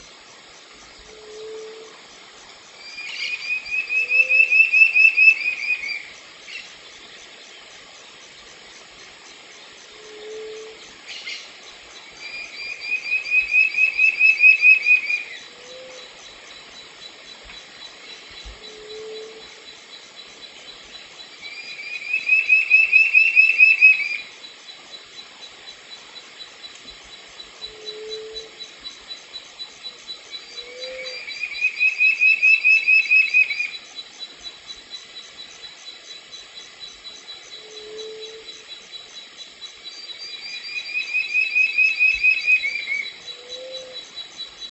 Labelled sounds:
Red-billed Scythebill (Campylorhamphus trochilirostris)
- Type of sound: song
- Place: rio Sono, Novo Acordo, Tocantins, Brazil
- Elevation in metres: 220
- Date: 2016-08-31 09:30